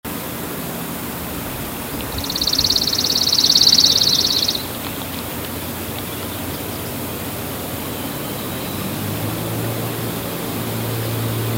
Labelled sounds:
Chipping Sparrow (Spizella passerina)
- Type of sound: call
- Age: adult
- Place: Hazelton, Kitimat-Stikine, British Columbia, Canada
- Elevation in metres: 300
- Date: 2021-05-25 11:26
- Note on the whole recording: Recording: normalized, filtering to eliminate sounds 80 Hz and less. Habitat: vegetation was thick bush beside a bush along a street-side ditch. Behavior: courting behavior